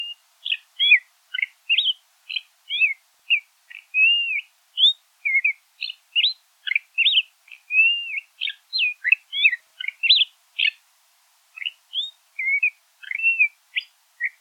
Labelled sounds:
Ant-eating Chat (Myrmecocichla formicivora)
- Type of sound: call
- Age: adult
- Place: Emthanjeni Local Municipality, Bo-Karoo, Northern Cape, South Africa
- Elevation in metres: 1300
- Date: 2020-10-15 10:00
- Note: Calling from perch on fence